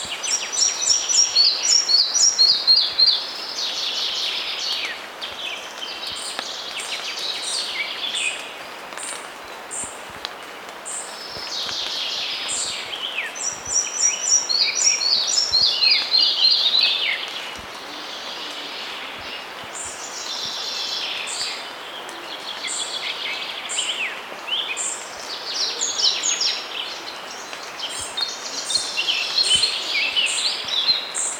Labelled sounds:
Red-breasted Flycatcher (Ficedula parva)
- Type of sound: song
- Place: Lerik, Lerik, Ardabil Province, Azerbaijan
- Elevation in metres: 1300
- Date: 2017-06-14 07:00
- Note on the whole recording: Song of an adult male, apparently on territory